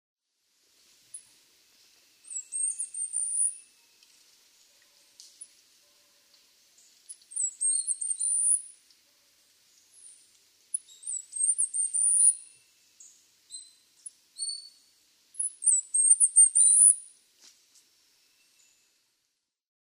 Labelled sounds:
Chestnut-capped Brushfinch (Arremon brunneinucha)
- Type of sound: song
- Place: San Antonio area, Perija, Cesar, Colombia
- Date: 2021-11-11 17:30